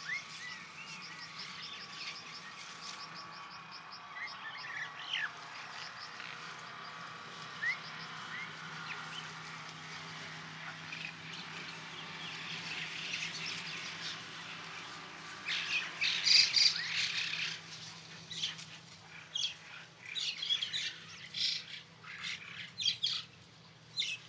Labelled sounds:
White-cheeked Starling (Spodiopsar cineraceus)
- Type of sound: call